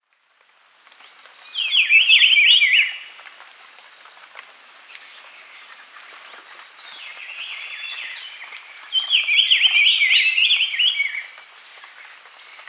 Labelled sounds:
Brown-cheeked Fulvetta (Alcippe poioicephala)
- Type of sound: song
- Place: West end of Oktwin - Paukkhaung Road, Bago Yoma, Bago Region, Myanmar
- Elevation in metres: 240
- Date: 2020-01-09 07:50